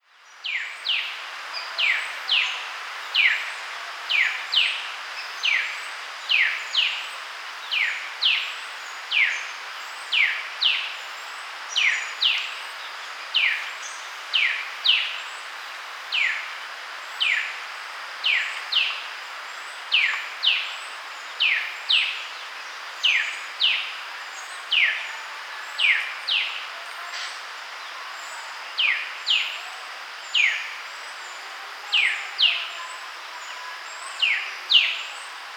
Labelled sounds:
Sulawesi Drongo (Dicrurus montanus)
- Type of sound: call
- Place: Gunung Ambang, Sulawesi, Indonesia
- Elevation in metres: 1400
- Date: 2023-07-28 11:51